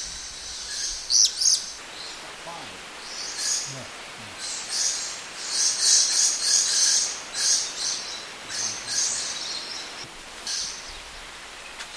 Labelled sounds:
Olive-headed Lorikeet (Trichoglossus euteles)
- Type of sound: call